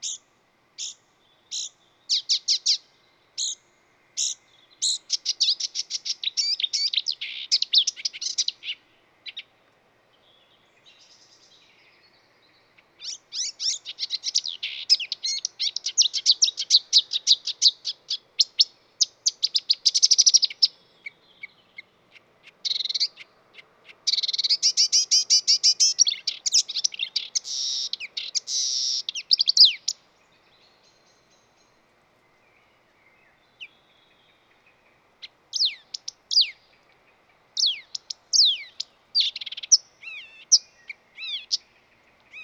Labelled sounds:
Marsh Warbler (Acrocephalus palustris)
- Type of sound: song